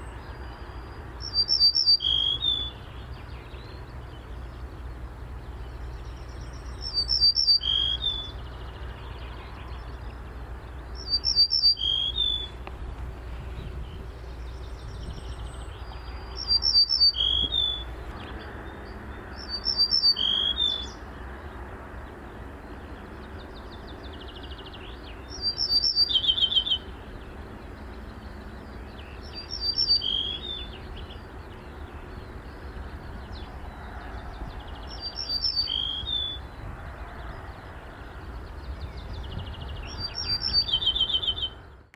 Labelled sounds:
Ortolan Bunting (Emberiza hortulana)
- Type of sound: song